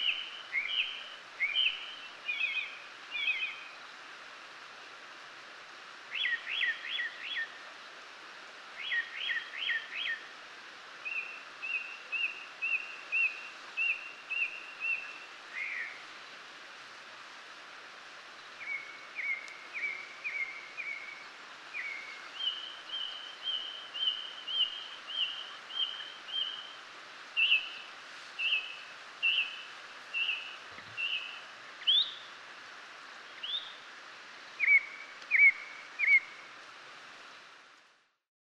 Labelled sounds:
Chestnut Thrush (Turdus rubrocanus)
- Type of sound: song
- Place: Dongxia forest reserve, NE of Xining, Qinghai, China
- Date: 2019-07-05 11:00